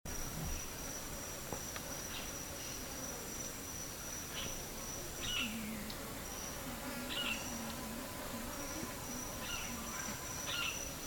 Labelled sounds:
Scarlet-shouldered Parrotlet (Touit huetii)
- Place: PNN Chiribiquete, cunaré- Amú, Colombia
- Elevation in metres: 350
- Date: 2001-01-02